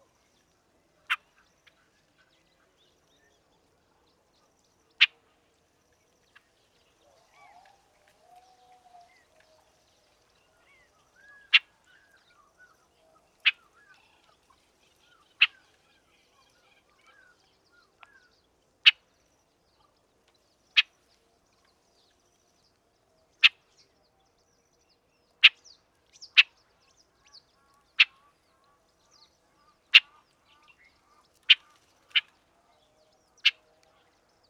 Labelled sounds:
Lesser Swamp Warbler (Acrocephalus gracilirostris)